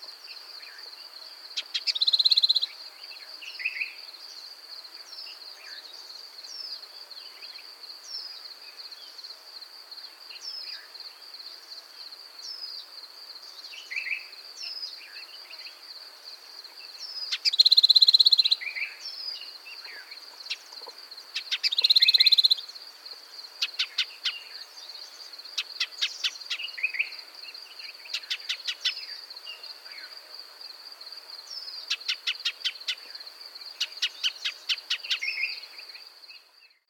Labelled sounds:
Shining Sunbird (Cinnyris habessinicus)